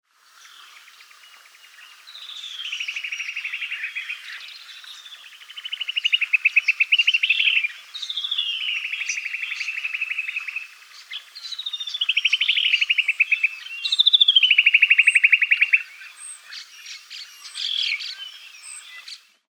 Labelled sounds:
Banded Parisoma (Curruca boehmi)
- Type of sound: call
- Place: Grumeti Game Reserve, Mara, Tanzania
- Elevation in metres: 1200
- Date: 2011-11-15 07:39
- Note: Two individuals present. Habitat: dry savannah